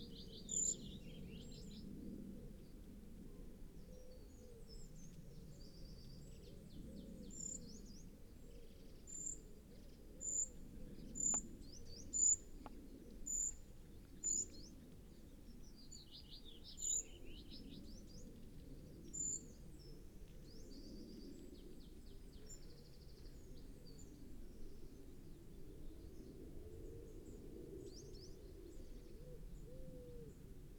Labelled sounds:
Eurasian Treecreeper (Certhia familiaris)
- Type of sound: call